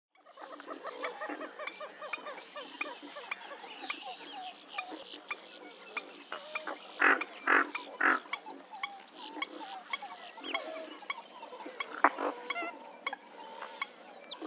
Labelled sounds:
Purple Gallinule (Porphyrio martinica)
- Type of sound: call, flight call
- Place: Orlando Wetlands, Christmas, Orange County, Florida, United States
- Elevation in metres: 0
- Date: 2014-03-23 10:17